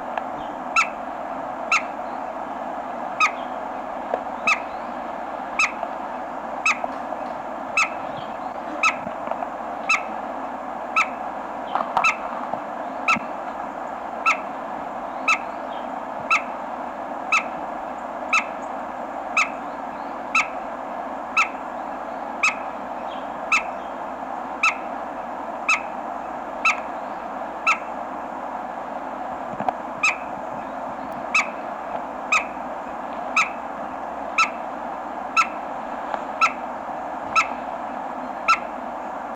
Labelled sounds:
Junin Tapaculo (Scytalopus gettyae)
- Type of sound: song